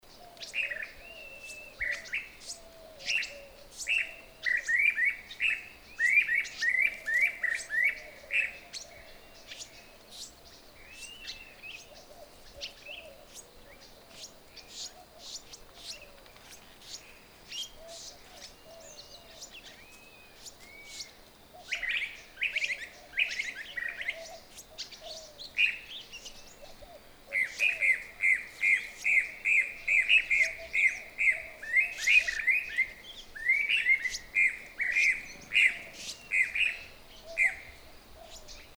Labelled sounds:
Brown-crested Flycatcher (Myiarchus tyrannulus)
- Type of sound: call, duet, song
- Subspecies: magister
- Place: Portal, Arizona, United States
- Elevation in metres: 1400
- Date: 2012-06-27 05:53
- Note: 4th recording of these birds today; one duet-like interaction of co-ordinated calling